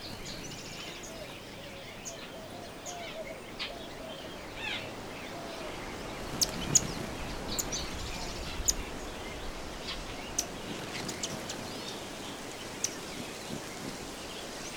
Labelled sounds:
Rivoli's Hummingbird (Eugenes fulgens)
- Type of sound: call